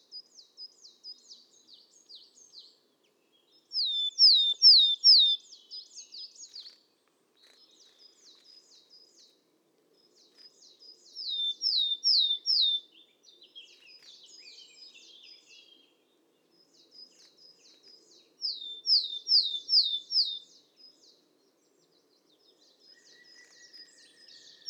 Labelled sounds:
Willow Tit (Poecile montanus)
- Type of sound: song